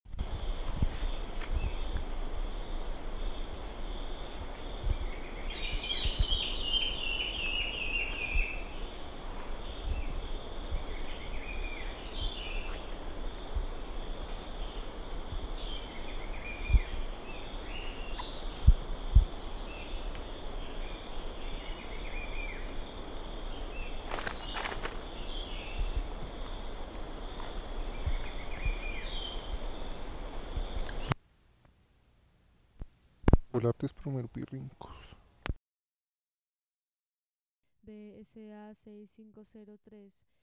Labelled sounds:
Strong-billed Woodcreeper (Xiphocolaptes promeropirhynchus)
- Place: SFF Otún Quimbaya, vereda La Suiza, Colombia
- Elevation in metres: 1950
- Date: 2001-07-04